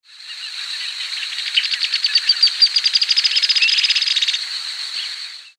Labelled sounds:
Straight-billed Reedhaunter (Limnoctites rectirostris)
- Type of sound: song
- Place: Otamendi, Campana, Buenos Aires, Argentina
- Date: 2001-11-21